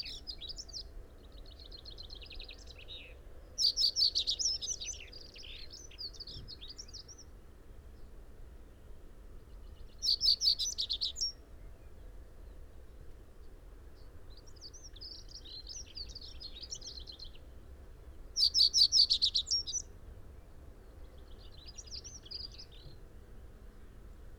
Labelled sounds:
Common Reed Bunting (Emberiza schoeniclus)
- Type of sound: song